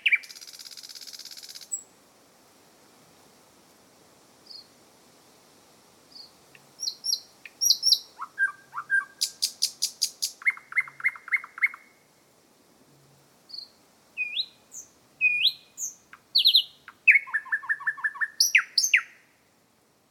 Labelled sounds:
Thrush Nightingale (Luscinia luscinia)
- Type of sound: song